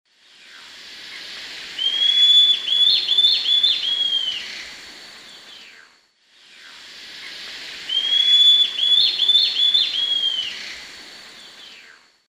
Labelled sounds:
Hairy-crested Antbird (Rhegmatorhina melanosticta)
- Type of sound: song
- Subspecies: melanosticta
- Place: Napo: Archidona, Ecuador
- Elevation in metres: 600